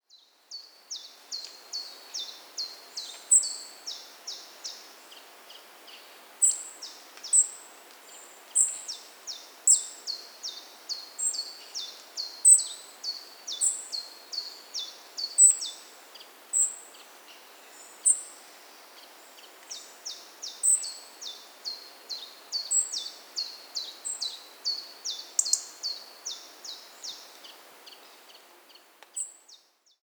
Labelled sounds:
European Robin (Erithacus rubecula)
- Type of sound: alarm call, begging call
- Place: Gemeinde Schlins (near Schlins), Feldkirch, Vorarlberg, Austria
- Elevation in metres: 600
- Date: 2021-07-11 09:30
- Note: seen one Robin in juvenile plumage, see also XC662588 (from same recording)